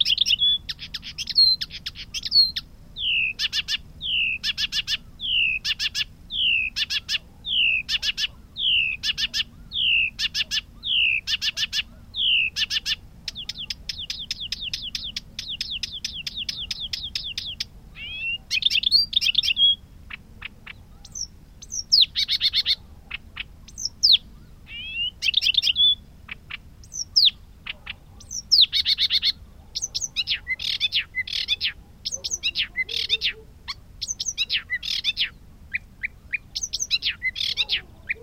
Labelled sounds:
Blyth's Reed Warbler (Acrocephalus dumetorum)
- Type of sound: song